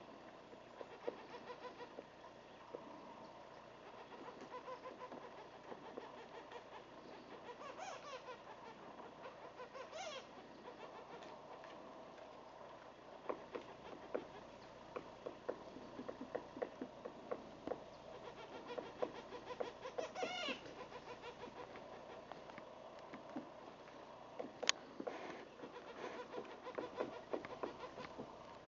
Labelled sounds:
Magellanic Woodpecker (Campephilus magellanicus)